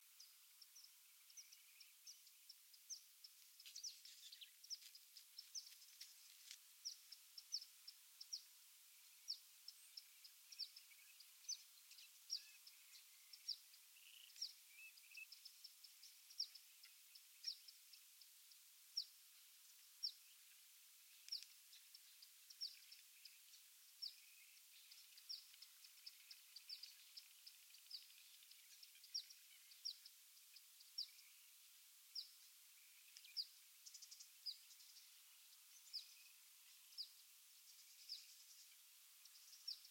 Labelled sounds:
Black Phoebe (Sayornis nigricans)
- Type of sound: call
- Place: Lake Havasu, Mohave County, Arizona, United States
- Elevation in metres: 140
- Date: 2012-10-15 07:30